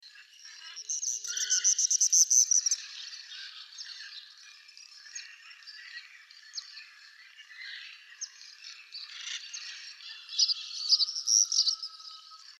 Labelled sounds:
Andean Swift (Aeronautes andecolus)
- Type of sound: call
- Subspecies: andecolus
- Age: adult
- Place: Reserva Paraba Frente Roja (Armonia), Departamento de Cochabamba, Bolivia
- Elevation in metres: 1500
- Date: 2021-11-21 09:24
- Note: aerial song/call along a nesting cliff; interval shortened at 0:10